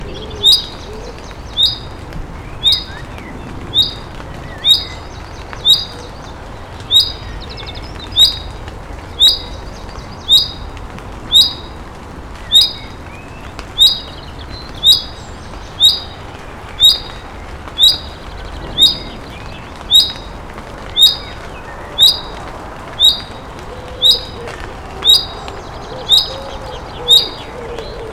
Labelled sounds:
Common Chaffinch (Fringilla coelebs)
- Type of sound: call
- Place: Dublin, Dublin City, County Dublin, Ireland
- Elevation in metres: 30
- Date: 2017-05-27 08:00